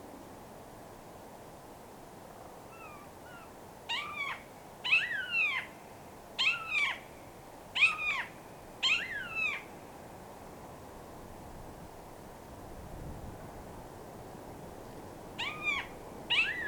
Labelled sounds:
Siberian Jay (Perisoreus infaustus)